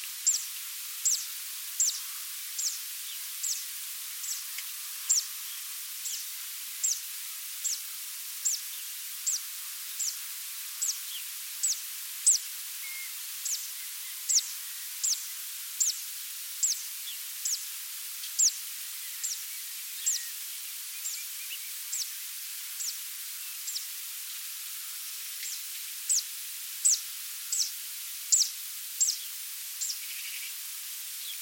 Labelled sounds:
Zitting Cisticola (Cisticola juncidis)
- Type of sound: song
- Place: Quelfes, Olhão, Faro, Portugal
- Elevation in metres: 0
- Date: 2016-03-08 16:30